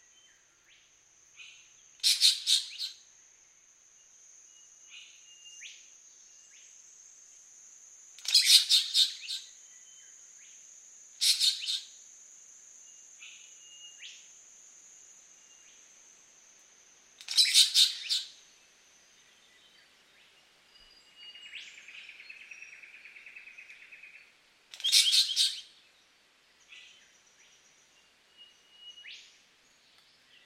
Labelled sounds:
Tooth-billed Bowerbird (Scenopoeetes dentirostris)
- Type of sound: song